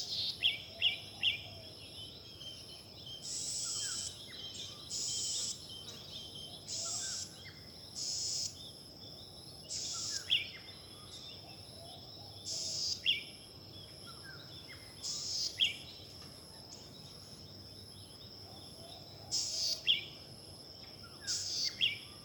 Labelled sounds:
Golden-headed Cisticola (Cisticola exilis)
- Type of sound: song